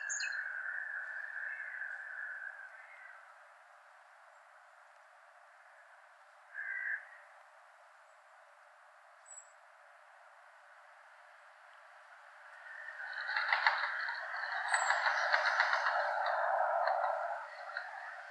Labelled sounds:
Carrion Crow (Corvus corone)
- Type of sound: call